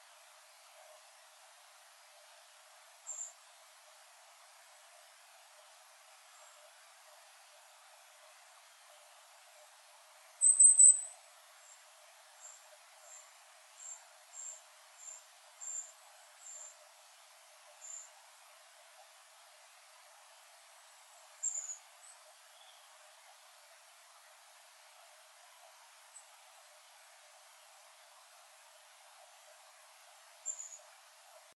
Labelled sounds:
Goldcrest (Regulus regulus)
- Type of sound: call